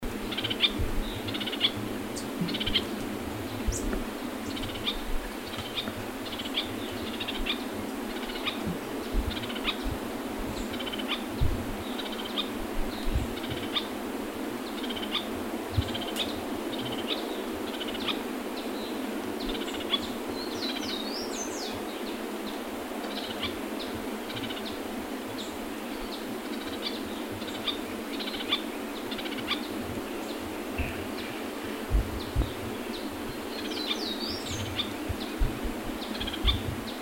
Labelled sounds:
Rufous-capped Spinetail (Synallaxis ruficapilla)
- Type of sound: call
- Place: RPPN Solo Sagrado, São Paulo - SP, Brazil
- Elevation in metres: 800
- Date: 2010-09-22 06:30